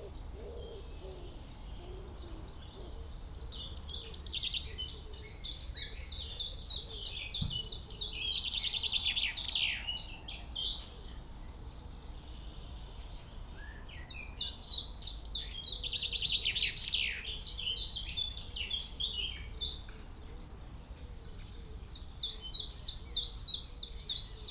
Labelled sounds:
Common Chiffchaff (Phylloscopus collybita)
- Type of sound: song